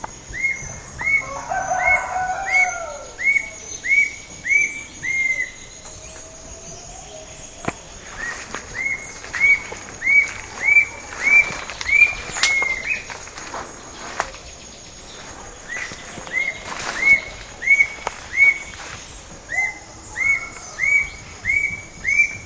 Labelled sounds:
Ochraceous Attila (Attila torridus)
- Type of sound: song